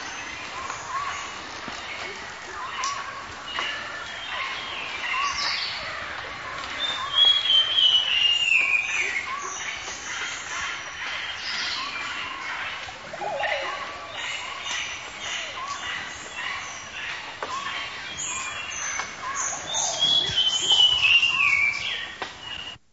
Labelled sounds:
Blue-black Grosbeak (Cyanoloxia cyanoides)
- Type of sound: song